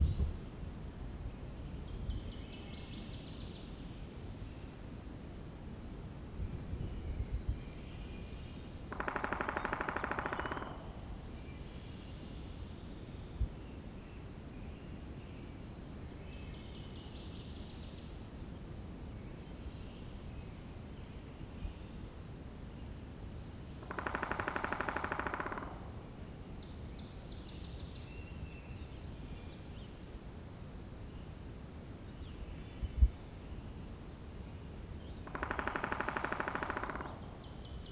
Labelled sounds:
American Three-toed Woodpecker (Picoides dorsalis)
- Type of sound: drumming
- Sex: female
- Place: Logging Creek Area GNP, Flathead County, Montana, United States
- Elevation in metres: 1000
- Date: 2016-06-18 13:56